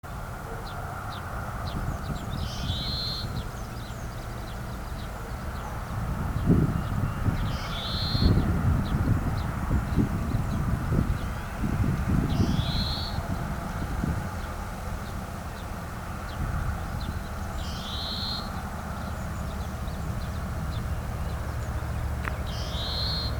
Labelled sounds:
Grey-capped Greenfinch (Chloris sinica)
- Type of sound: call, song
- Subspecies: kawarahiba
- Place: Nogliki, Noglikskiy Rayon, Sakhalinskaya oblast', Russian Federation
- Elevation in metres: 0
- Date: 2017-07-11 07:30